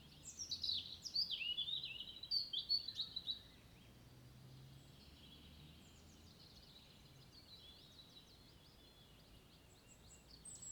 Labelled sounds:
European Robin (Erithacus rubecula)
- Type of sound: song